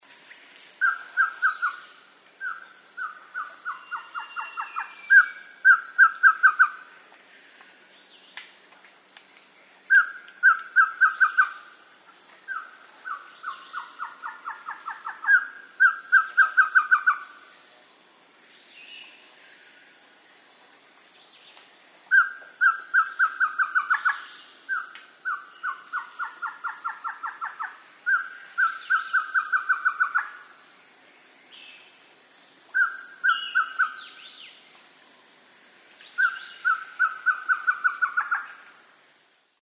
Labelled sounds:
Blackish-grey Antshrike (Thamnophilus nigrocinereus)
- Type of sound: duet, song
- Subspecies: cinereoniger
- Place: São Gabriel da Cachoeira, Amazonas, Brazil
- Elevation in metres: 70
- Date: 2004-08-05 17:34
- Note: Left bank of rio Negro. Flooded igapó forest. After playback